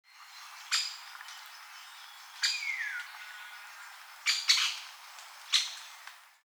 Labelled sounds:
Great Spotted Woodpecker (Dendrocopos major)
- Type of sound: call
- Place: Cilgwyn, Carmarthenshire, Wales, United Kingdom
- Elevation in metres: 80
- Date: 2019-06-13 16:30